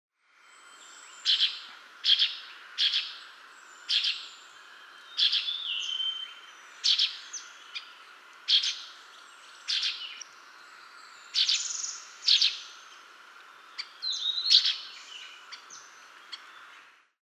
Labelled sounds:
Sultan Tit (Melanochlora sultanea)
- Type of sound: call
- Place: Eagle Nest, Bompu camp area, Arrunachal Pradesh, India
- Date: 2018-04-03 07:30